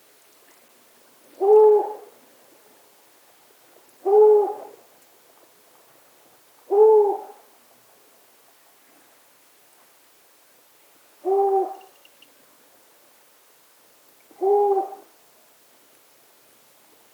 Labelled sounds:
Long-eared Owl (Asio otus)
- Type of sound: song
- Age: adult
- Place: Riperia, Whitman County, Washington, United States
- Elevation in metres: 170
- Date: 2020-03-20 19:30
- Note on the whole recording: Bird unseen in low scrubby tree in a dense brush/small tree habitat near river